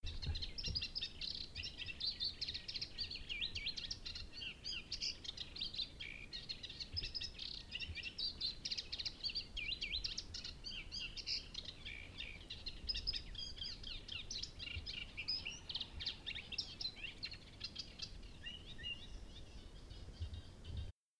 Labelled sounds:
Eurasian Reed Warbler (Acrocephalus scirpaceus)
- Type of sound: song
- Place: Yeşilhisar, Kayseri, Turkey
- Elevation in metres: 1100
- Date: 2018-04-14 10:30